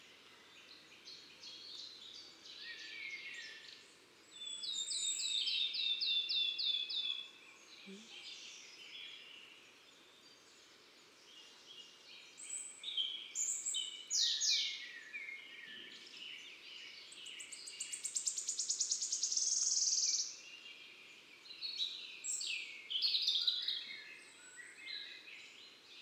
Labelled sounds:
Wood Warbler (Phylloscopus sibilatrix)
- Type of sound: song
- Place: Arrondissement de Cherbourg (near Saussemesnil), Manche, Normandy, France
- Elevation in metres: 130
- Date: 2022-05-17 20:00